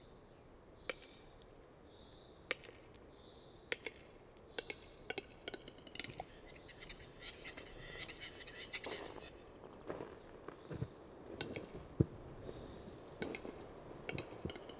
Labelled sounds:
Western Capercaillie (Tetrao urogallus)
- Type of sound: song
- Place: Bellefontaine, Jura, Bourgogne-Franche-Comté, France
- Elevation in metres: 1300
- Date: 2021-04-19 06:30